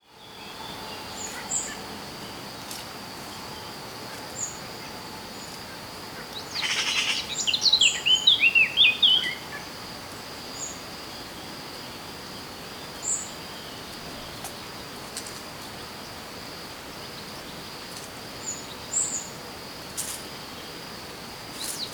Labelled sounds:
Hawfinch (Coccothraustes coccothraustes)
- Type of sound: call
- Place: Ribeira da Assêca - Ponte São Domingos, Tavira, Faro, Portugal
- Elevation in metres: 10
- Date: 2022-07-11 07:59